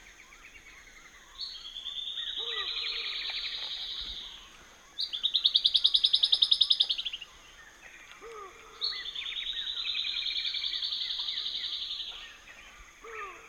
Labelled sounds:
Silvered Antbird (Sclateria naevia)
- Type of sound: song
- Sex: female, male
- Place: Palestina, Baures, Itenez, Beni Department, Bolivia
- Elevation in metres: 170
- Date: 2020-11-03 07:02
- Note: the male sings first at a distant, than the female closer, than another time the male. The low call in the background maybe Sungrebe?